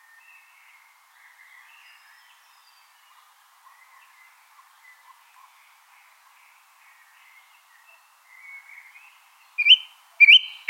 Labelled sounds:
Song Thrush (Turdus philomelos)
- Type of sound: song